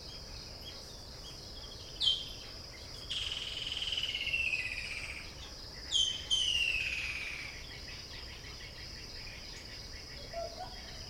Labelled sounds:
Woodland Kingfisher (Halcyon senegalensis)
- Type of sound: song